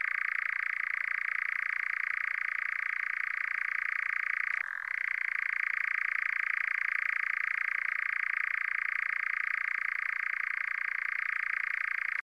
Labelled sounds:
European Nightjar (Caprimulgus europaeus)
- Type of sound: song